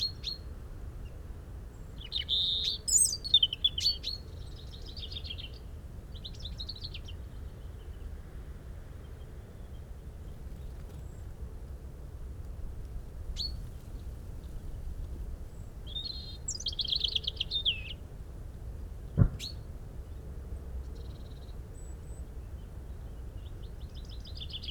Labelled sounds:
European Robin (Erithacus rubecula)
- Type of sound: call, song
- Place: Ryedale District (near West Lutton), North Yorkshire, England, United Kingdom
- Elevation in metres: 90
- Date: 2016-02-10 08:00